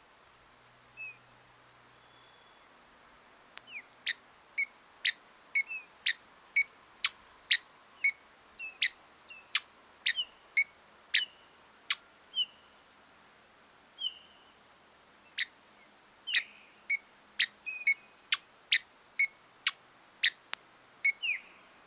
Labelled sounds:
Hooded Visorbearer (Augastes lumachella)
- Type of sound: song